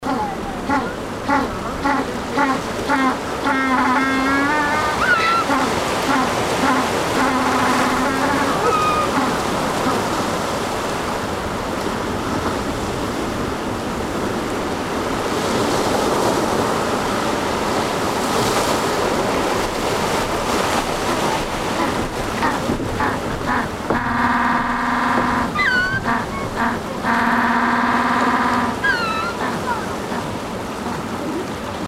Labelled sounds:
African Penguin (Spheniscus demersus)
- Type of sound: song
- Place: Stony Point, Betty's Bay, Western Cape, South Africa
- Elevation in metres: 0
- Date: 2019-10-19 14:50